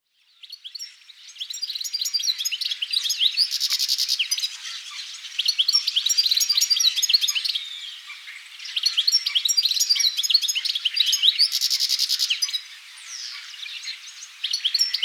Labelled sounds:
European Goldfinch (Carduelis carduelis)
- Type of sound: song
- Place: Tarifa, Spain
- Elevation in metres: 30
- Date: 2015-03-23 08:30